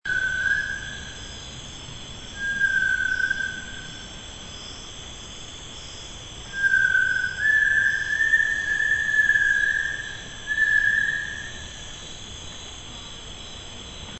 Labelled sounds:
Variegated Tinamou (Crypturellus variegatus)
- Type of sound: song
- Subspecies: variegatus
- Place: RPPN Estação Veracel, Porto Seguro, Bahia, Brazil
- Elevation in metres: 100
- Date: 2010-02-12 18:23